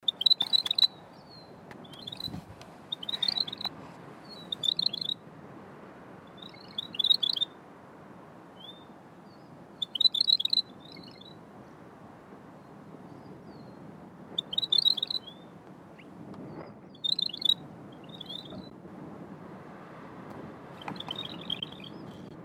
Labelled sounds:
Large-billed Lark (Galerida magnirostris)
- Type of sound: call
- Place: Somerset East, Western District, Eastern Cape, South Africa
- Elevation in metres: 750
- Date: 2017-09-17 09:00